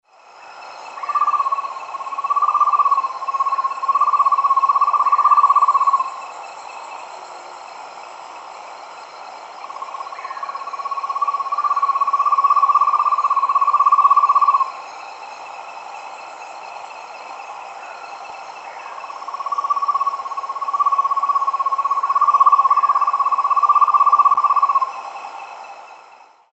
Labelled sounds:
Buff-fronted Owl (Aegolius harrisii)
- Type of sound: song
- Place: Reserva Itabo, Alto Parana, Paraguay
- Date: 2000-09-05